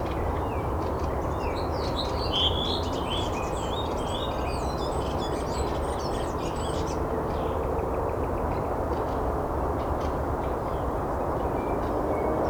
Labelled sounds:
Redwing (Turdus iliacus)
- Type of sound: song